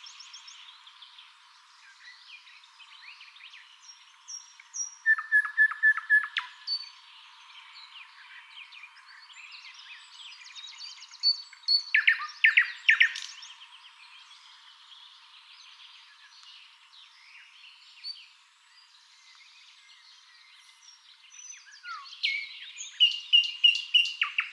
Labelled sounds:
Thrush Nightingale (Luscinia luscinia)
- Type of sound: song